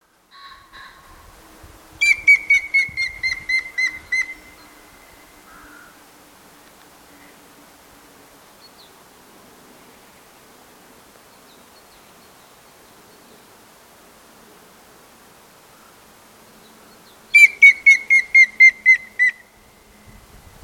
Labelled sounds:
Grey-headed Woodpecker (Picus canus)
- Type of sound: song
- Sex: male
- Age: adult
- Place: Kozlarjeva gošča, Črna vas, Ljubljansko barje, Ljubljana, Slovenia
- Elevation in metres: 280
- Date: 2022-03-27 09:00